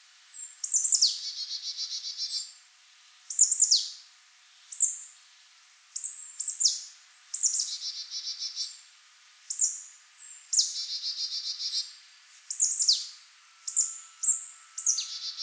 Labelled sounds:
Marsh Tit (Poecile palustris)